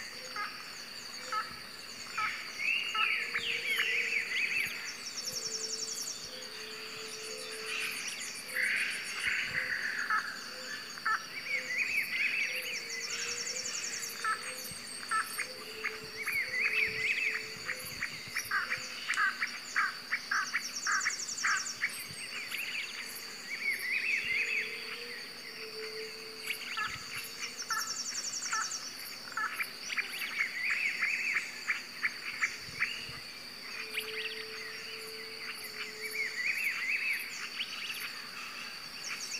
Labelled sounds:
Rio de Janeiro Antbird (Cercomacra brasiliana)
- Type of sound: song